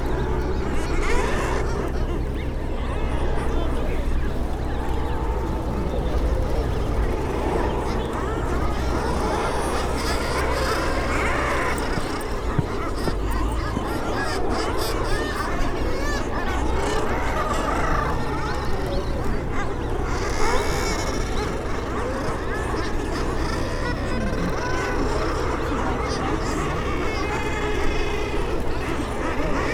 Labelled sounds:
Common Murre (Uria aalge)